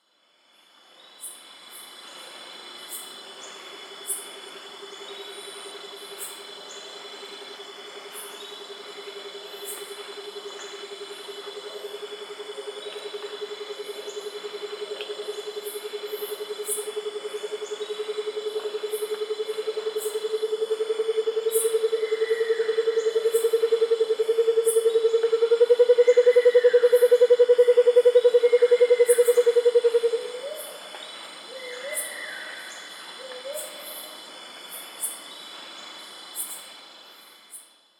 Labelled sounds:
White-fronted Scops Owl (Otus sagittatus)
- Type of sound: song
- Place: KM 16-18, Kaengkrachan NP, Thailand
- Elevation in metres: 380
- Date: 2016-04-22 20:00
- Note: Starts very softly and increases in volume and pitch